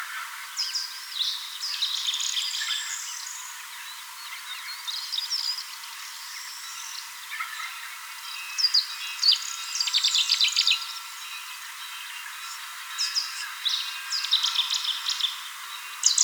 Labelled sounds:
Cetti's Warbler (Cettia cetti)
- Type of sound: song
- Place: Canal Colector del Este, La Janda, Barbate, Spain
- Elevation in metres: 0
- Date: 2022-04-01 13:30
- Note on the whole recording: Close to small river